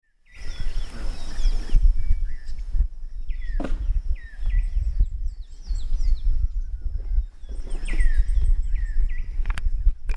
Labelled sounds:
African Emerald Cuckoo (Chrysococcyx cupreus)
- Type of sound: song
- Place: Itulu Hills East, Tanzania
- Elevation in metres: 1180
- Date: 2011-01-23 10:00